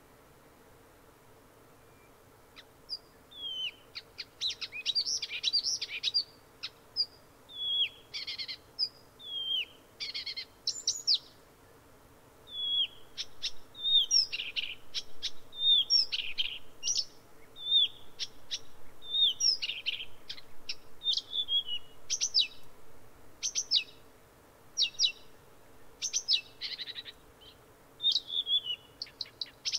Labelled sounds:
Blyth's Reed Warbler (Acrocephalus dumetorum)